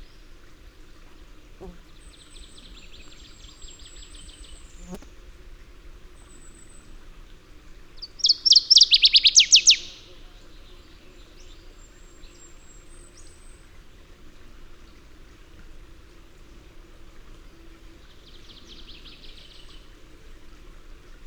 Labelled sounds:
Northern Waterthrush (Parkesia noveboracensis)
- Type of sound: song